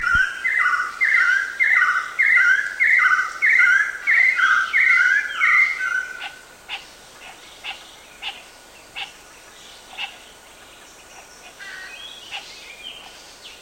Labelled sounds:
Green-legged Partridge (Tropicoperdix chloropus)
- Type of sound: song
- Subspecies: merlini
- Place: Vu Qang, Ha Tinh Province, Vietnam